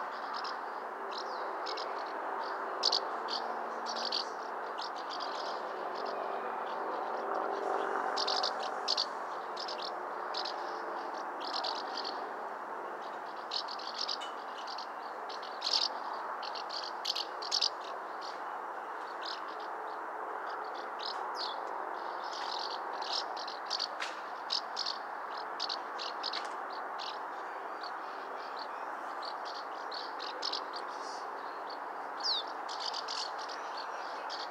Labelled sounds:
Common House Martin (Delichon urbicum)
- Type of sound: flight call